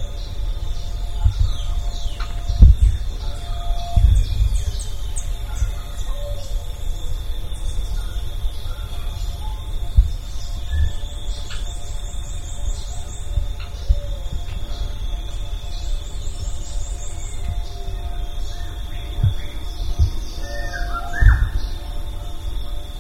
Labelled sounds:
Whiskered Wren (Pheugopedius mystacalis)
- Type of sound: song